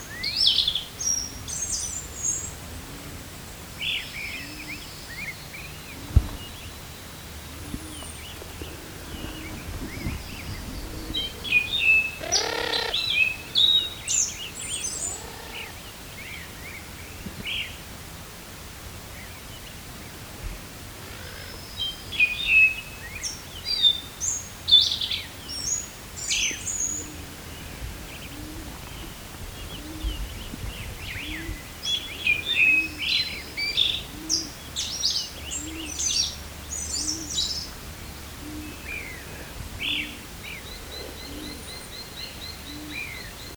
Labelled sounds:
Andean Slaty Thrush (Turdus nigriceps)
- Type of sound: song